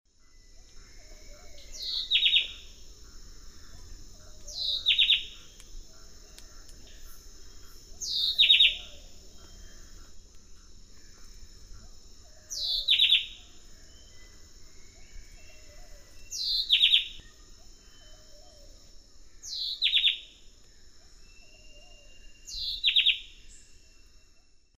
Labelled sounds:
White-breasted Wood Wren (Henicorhina leucosticta)
- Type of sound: song
- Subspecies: hauxwelli
- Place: Napo: Río Hollín 17 road km NE Archidona, Ecuador
- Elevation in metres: 750